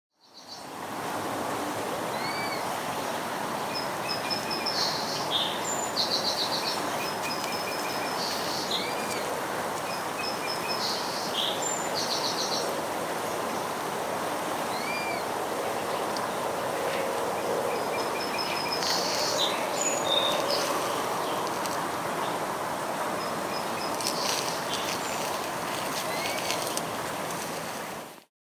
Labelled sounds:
Dusky-capped Flycatcher (Myiarchus tuberculifer)
- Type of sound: call
- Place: California (near Encinitas), San Diego County, California, United States
- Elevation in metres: 80
- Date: 2017-01-14 09:30